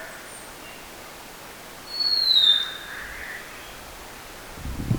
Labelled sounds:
Spot-throat (Modulatrix stictigula)
- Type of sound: call
- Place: Suni camp, Chita Forest, southern Udzungwa Scarp, Tanzania
- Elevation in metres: 1502
- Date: 2019-07-09 17:49